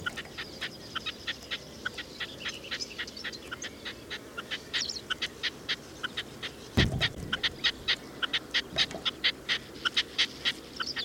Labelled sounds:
Red-legged Partridge (Alectoris rufa)
- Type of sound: song
- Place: Saint-Lucien, Eure-et-Loir, Centre-Val de Loire, France
- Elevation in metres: 140
- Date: 2020-06-24 21:00